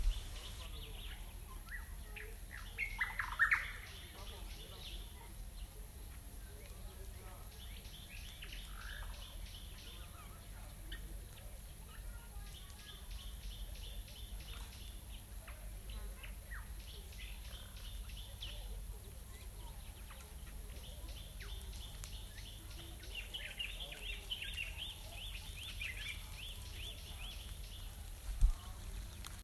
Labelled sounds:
Eastern Nicator (Nicator gularis)
- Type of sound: call
- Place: Berg-en-dal Camp Kruger National Park, South Africa
- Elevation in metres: 380
- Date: 2017-01-04 09:30
- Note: A surprisingly confiding individual, interspersing calling with foliage bathing. Foliage bathing would be done whilst emitting a typical contact call. Was one of two individuals